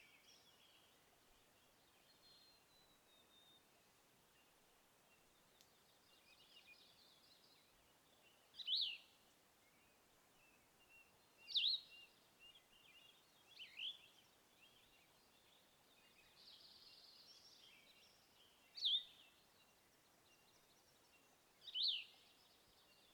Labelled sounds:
Cassin's Vireo (Vireo cassinii)
- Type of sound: song